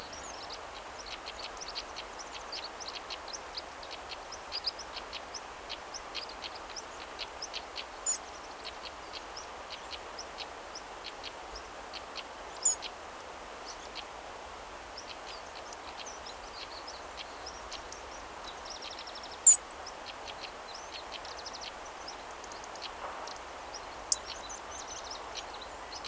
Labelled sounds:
European Stonechat (Saxicola rubicola)
- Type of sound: call
- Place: Ushant Airport (near Ushant), Finistere, Brittany, France
- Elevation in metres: 40
- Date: 2021-11-09 09:00